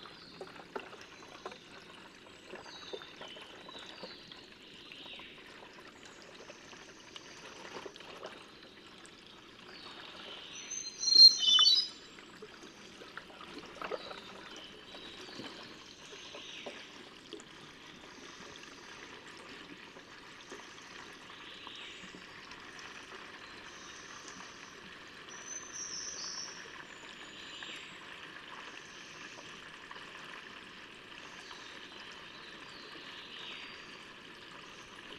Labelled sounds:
White-tailed Robin (Myiomela leucura)
- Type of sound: song